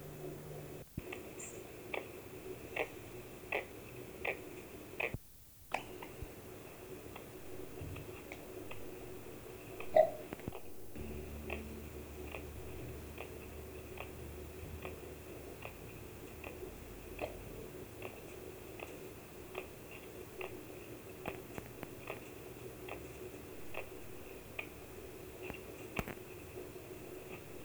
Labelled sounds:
Poecilimon inflatus
- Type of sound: calling song, female song
- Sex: female, male
- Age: adult
- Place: Mugla, Tlos (ca. 20 km ö Fethiye) (29° 23' E, 36° 34' N), coll. K.-G. Heller, location: loc_HEL00017, Turkey
- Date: 2000-06-07 18:30
- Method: studio recording
- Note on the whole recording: original filename: POIN0007.wav, Antwort auf P. martinae; mehrere kurze Aufnahmen; oder CH5447-8; Uhr im Hintergrund; Duett mit Männchen CH5448